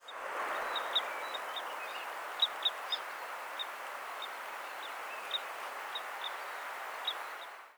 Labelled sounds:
Red Crossbill (Loxia curvirostra)
- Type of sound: flight call
- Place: Kõrgessaare Parish, Hiiumaa, Estonia
- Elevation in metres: 20
- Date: 2021-05-08 07:00
- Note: HPF, NR, strong wind